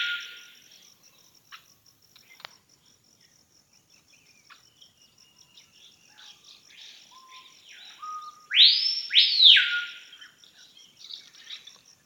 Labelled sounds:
Screaming Piha (Lipaugus vociferans)
- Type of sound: song